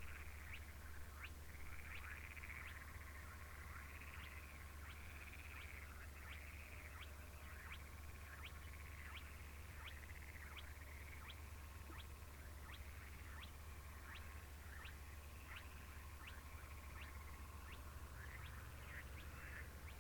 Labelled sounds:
Spotted Crake (Porzana porzana)
- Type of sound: song